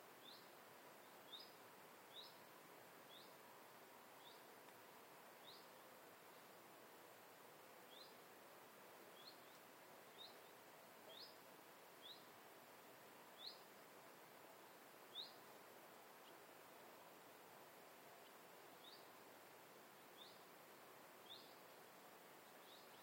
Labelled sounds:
Common Chiffchaff (Phylloscopus collybita)
- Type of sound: call